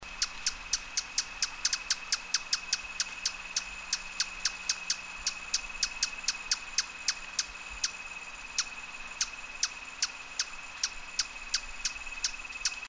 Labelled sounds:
Rufous-tailed Hummingbird (Amazilia tzacatl)
- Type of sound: call
- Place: Chan Chich lodge, Belize
- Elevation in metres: 140
- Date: 2019-03-05 16:00